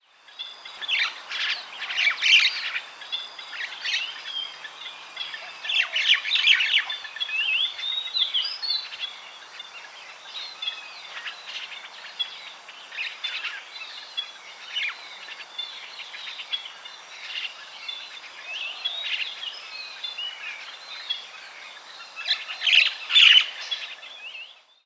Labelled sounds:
Great Myna (Acridotheres grandis)
- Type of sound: song
- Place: Thai Samakkhi Village, Amphoe Wang Nam Khiao, Chang Wat Nakhon Ratchasima, Thailand
- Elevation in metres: 440
- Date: 2020-08-09 16:37